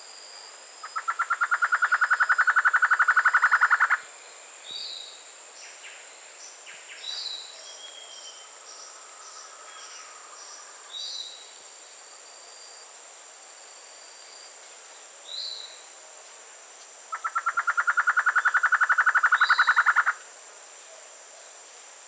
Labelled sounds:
Amazonian Antshrike (Thamnophilus amazonicus)
- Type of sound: song